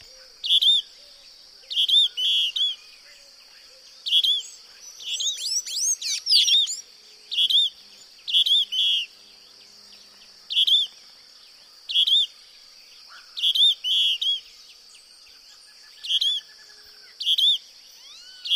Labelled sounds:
Yellow-bellied Elaenia (Elaenia flavogaster)
- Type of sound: song